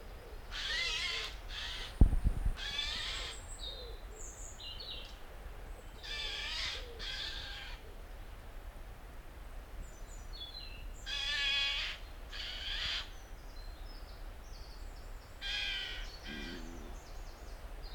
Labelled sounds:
Eurasian Jay (Garrulus glandarius)
- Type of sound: call
- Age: adult
- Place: Lower Leas Coastal Park, Folkestone, Kent, England, United Kingdom
- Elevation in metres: 20
- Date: 2022-03-29 09:00